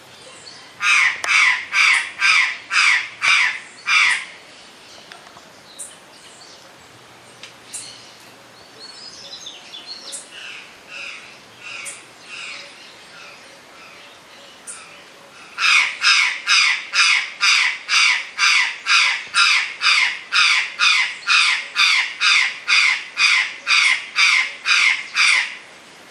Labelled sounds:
Curl-crested Jay (Cyanocorax cristatellus)
- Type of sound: song
- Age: adult
- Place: Reserva do Setor Sítio de Recreio Caraíbas-Goiânia, Goiás, Brazil
- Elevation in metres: 750
- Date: 2021-12-30 8:24